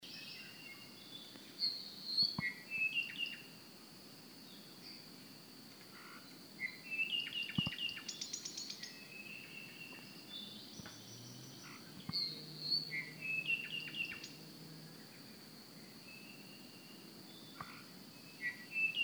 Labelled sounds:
Apapane (Himatione sanguinea)
- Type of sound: song
- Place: Waipahu, Honolulu County, Hawaii, United States
- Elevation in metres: 800
- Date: 2015-12-28 11:53